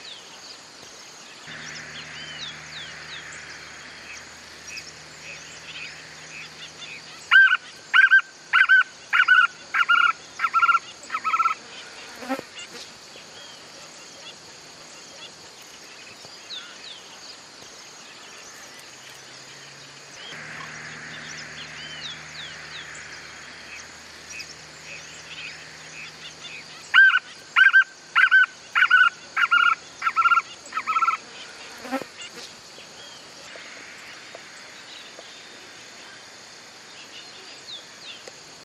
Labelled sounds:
White-eared Puffbird (Nystalus chacuru)
- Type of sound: song